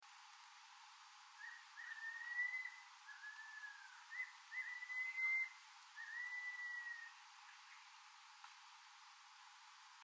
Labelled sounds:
Western Striolated Puffbird (Nystalus obamai)
- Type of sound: song
- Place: Putumayo, Mocoa, Vereda San Matín, Finca La Pradera, Colombia
- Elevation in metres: 1800
- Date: 2017-08-07 08:30